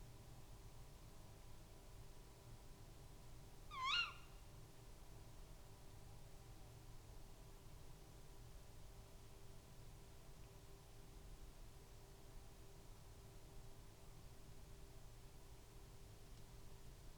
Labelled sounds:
Tawny Owl (Strix aluco)